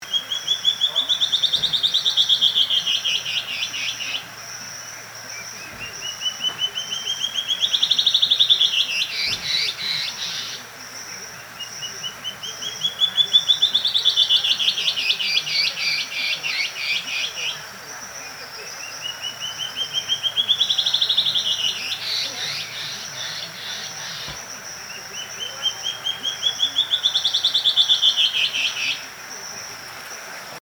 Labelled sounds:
Band-tailed Antbird (Hypocnemoides maculicauda)
- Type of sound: song
- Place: Estrada do Nilson Landing, Teles Pires River, Brazil
- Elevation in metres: 240
- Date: 2018-11-09 08:00
- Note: About 25ft away on edge of river